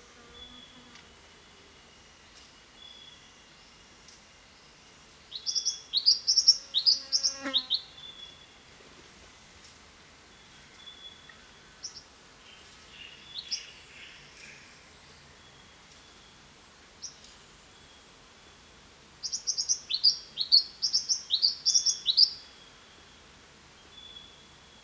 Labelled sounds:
Brown Gerygone (Gerygone mouki)
- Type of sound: song